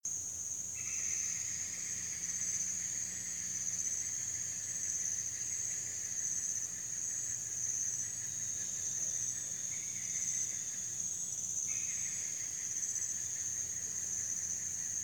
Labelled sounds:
Stork-billed Kingfisher (Pelargopsis capensis)
- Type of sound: call
- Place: Peninsular Malaysia (near Kuala Sepetang), Perak, Malaysia
- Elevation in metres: 20
- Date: 2015-06-26 17:00